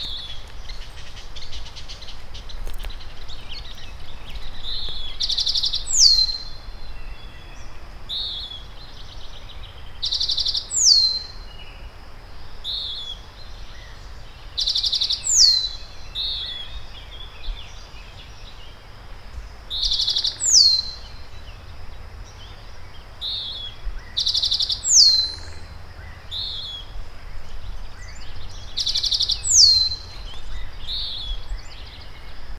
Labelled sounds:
Spotted Towhee (Pipilo maculatus)
- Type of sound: song